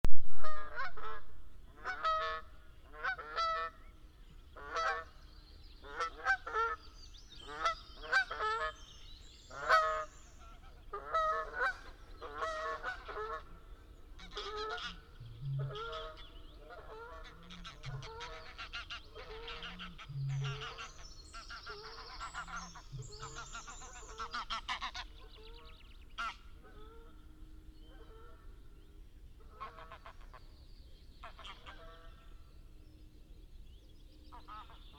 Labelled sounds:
Canada Goose (Branta canadensis)
- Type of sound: call, flight call
- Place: Mendip District (near Westhay), Somerset, England, United Kingdom
- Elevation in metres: 0
- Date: 2017-05-13 06:31
- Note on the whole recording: Canada geese calls ... not filtered ... parabolic ... background noise